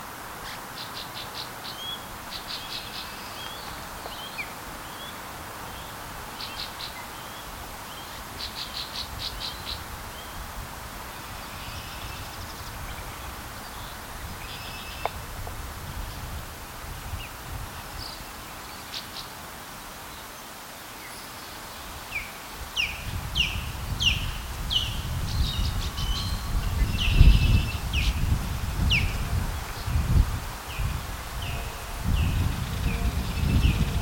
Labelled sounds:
Northern Rough-winged Swallow (Stelgidopteryx serripennis)
- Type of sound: call
- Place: Matawan, Middlesex County, New Jersey, United States
- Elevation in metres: 10
- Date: 2020-05-22 10:00
- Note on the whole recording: Cheesequake State Park